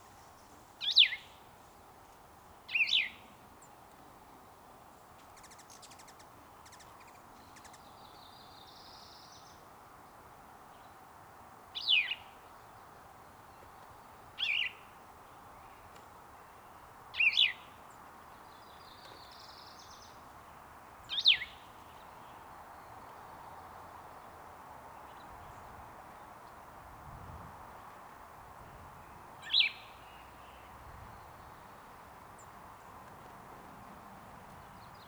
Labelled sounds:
Plumbeous Vireo (Vireo plumbeus)
- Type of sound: song